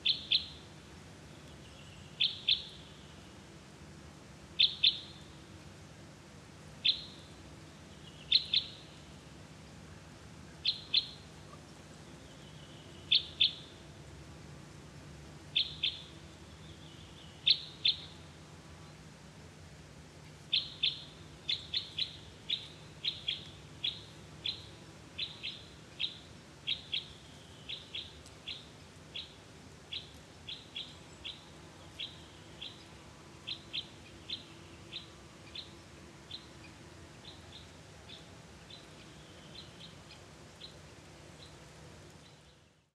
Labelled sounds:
Red Crossbill (Loxia curvirostra)
- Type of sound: flight call